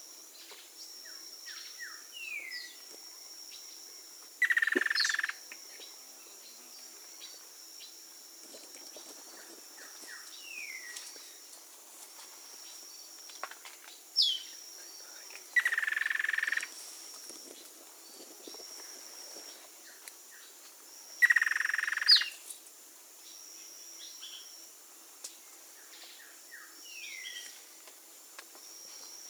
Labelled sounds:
Black-and-white Antbird (Myrmochanes hemileucus)
- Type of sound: song?